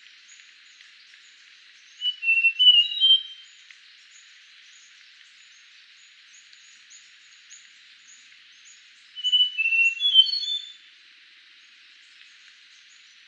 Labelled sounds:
White-tailed Robin (Myiomela leucura)
- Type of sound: song